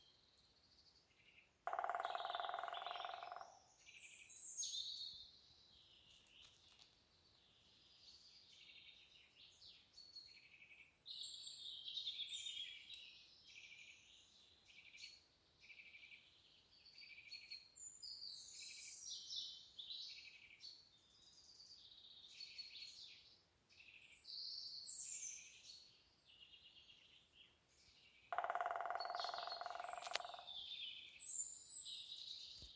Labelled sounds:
Black Woodpecker (Dryocopus martius)
- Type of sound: drumming